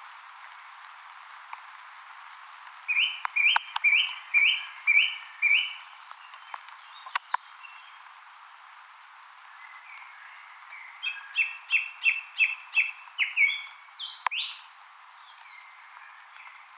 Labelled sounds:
Song Thrush (Turdus philomelos)
- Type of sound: song